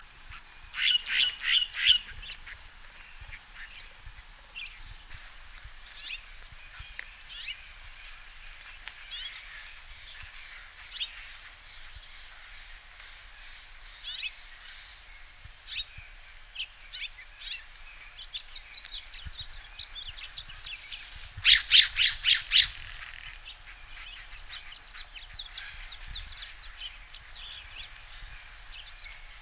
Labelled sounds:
California Scrub Jay (Aphelocoma californica)
- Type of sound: call
- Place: Julian area, CA, United States
- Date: 2007-02-20 16:40
- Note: ID certainty 100%. (Archiv. tape 501 side A track 31 seq. B)